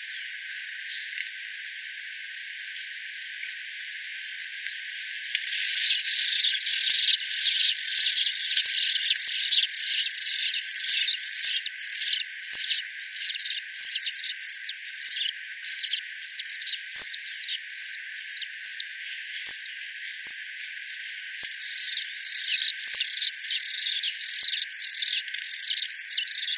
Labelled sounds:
European Pied Flycatcher (Ficedula hypoleuca)
- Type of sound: begging call